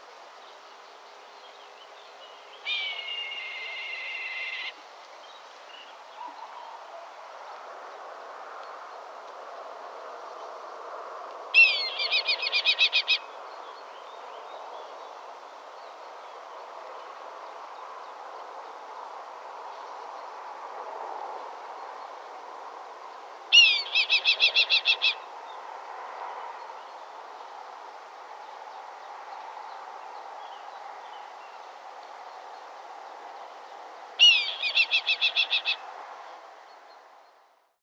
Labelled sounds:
Black Kite (Milvus migrans)
- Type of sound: flight call